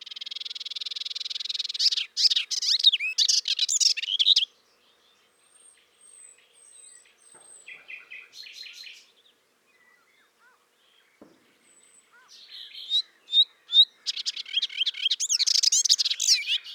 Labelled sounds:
Melodious Warbler (Hippolais polyglotta)
- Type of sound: song